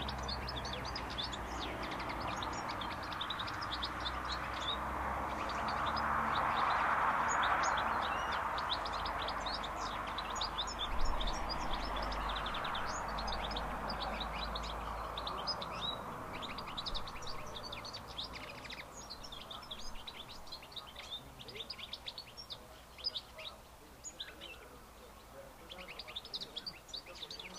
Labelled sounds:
European Goldfinch (Carduelis carduelis)